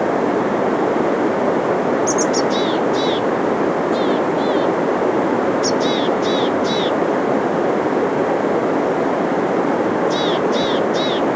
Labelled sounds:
Grey-headed Chickadee (Poecile cinctus)
- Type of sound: call